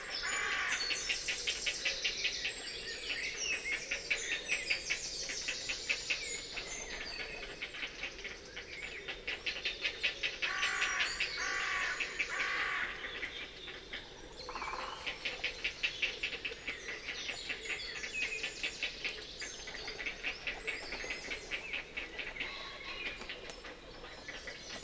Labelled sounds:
Grey Heron (Ardea cinerea)